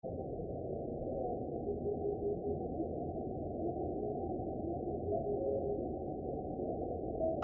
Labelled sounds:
Oriental Cuckoo (Cuculus optatus)
- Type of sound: song
- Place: Cheboksary, gorod Cheboksary, Республика Чувашская - Чувашия, Russian Federation
- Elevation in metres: 190
- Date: 2014-06-08 11:00